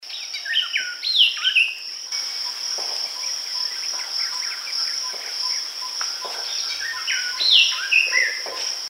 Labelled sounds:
African Hill Babbler (Sylvia abyssinica)
- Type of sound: song
- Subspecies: monachus
- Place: Mount Cameroon, Cameroon
- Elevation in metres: 1600
- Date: 2012-03-27
- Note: two cuts of the same bird